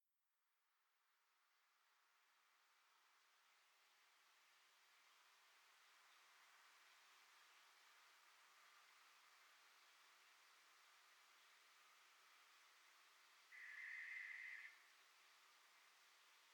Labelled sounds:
Western Barn Owl (Tyto alba)
- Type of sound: call
- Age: adult
- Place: Baix Camp (near Riudecols), Tarragona, Catalunya, Spain
- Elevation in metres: 320
- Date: 2020-03-15 06:00